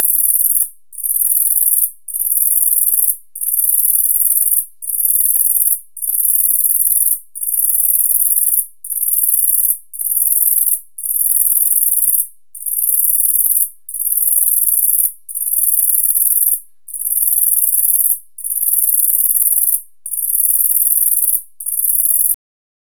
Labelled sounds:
Tenerife Green Bush-cricket (Calliphona koenigi)
- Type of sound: calling song
- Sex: male
- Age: adult
- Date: 2015-09-01
- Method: studio recording
- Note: original filename: Calliphonakoenigi2015_12 M00052.WAV, in gauze-cage; Mikro 1,5 m nntfernt